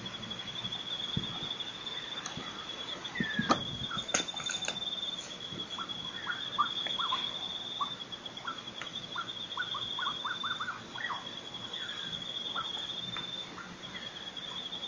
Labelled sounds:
Pauraque (Nyctidromus albicollis)
- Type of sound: calls? song?